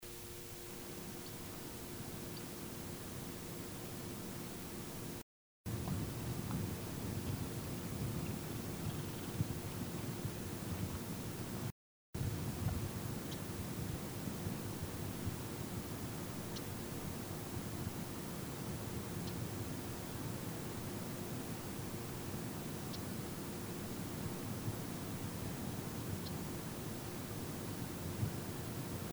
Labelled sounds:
Streak-backed Tit-Spinetail (Leptasthenura striata)
- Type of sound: call
- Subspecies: striata
- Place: Arequipa: Cerro Quishuarniyoc, Peru
- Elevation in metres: 4150
- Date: 1987-05-06
- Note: Ref. tape 5A208-212